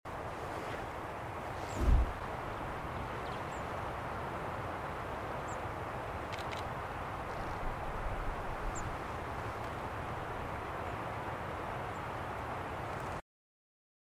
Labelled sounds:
Olive-backed Pipit (Anthus hodgsoni)
- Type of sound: call, flight call
- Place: Luleå Municipality, Norrbottens län, Sweden
- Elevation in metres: 0
- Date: 2019-10-03 09:00
- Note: Shortened intervals between vocalizations, and volume raised slightly. Flight call, responding to playback